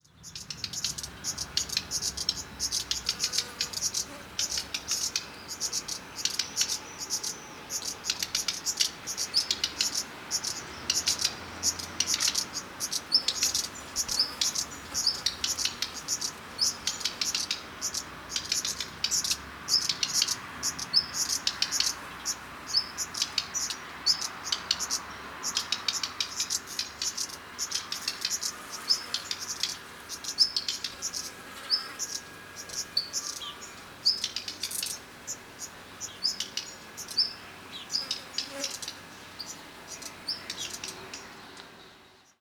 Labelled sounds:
Black Redstart (Phoenicurus ochruros)
- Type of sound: alarm call, begging call
- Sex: female
- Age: juvenile
- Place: Tychy Hetmańska (near Tychy), Tychy, śląskie, Poland
- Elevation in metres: 260
- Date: 2019-06-02 12:15
- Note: Urban area, im my garden, high pass filter 1300 Hz 6 dB, ZOOM H1n